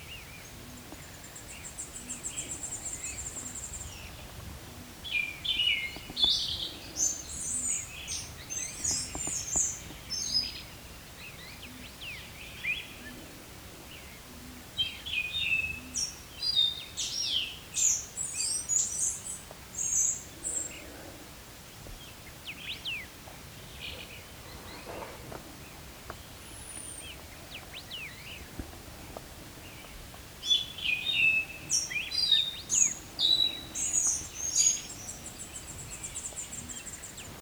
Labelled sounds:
Andean Slaty Thrush (Turdus nigriceps)
- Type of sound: song